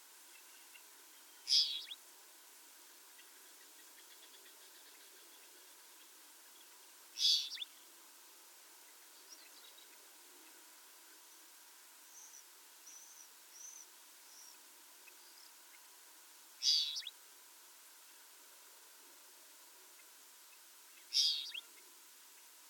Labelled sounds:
Northern Wheatear (Oenanthe oenanthe)